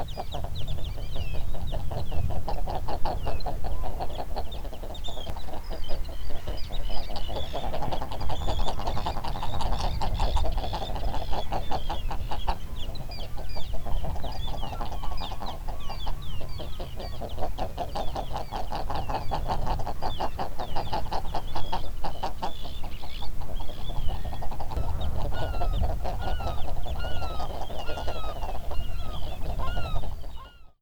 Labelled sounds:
Common Eider (Somateria mollissima)
- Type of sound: call